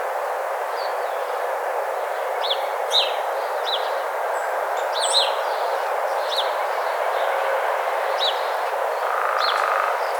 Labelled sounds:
Hairy Woodpecker (Leuconotopicus villosus)
- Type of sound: drumming